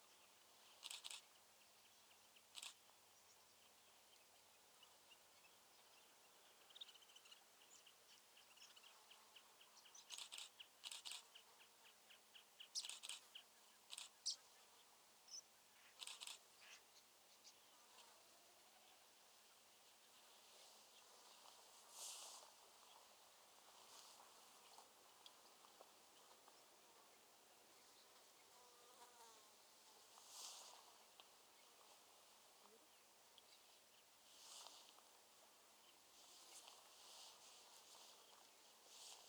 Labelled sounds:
Snow Bunting (Plectrophenax nivalis)